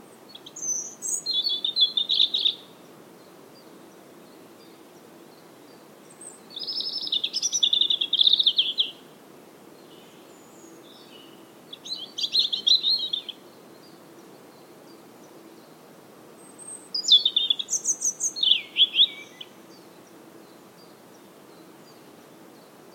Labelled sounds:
European Robin (Erithacus rubecula)
- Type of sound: song